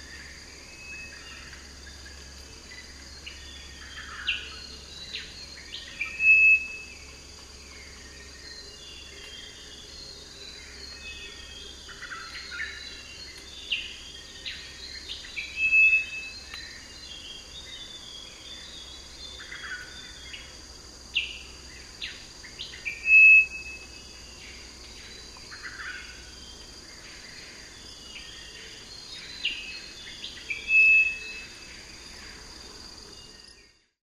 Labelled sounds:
Scaly-breasted Illadopsis (Illadopsis albipectus)
- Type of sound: song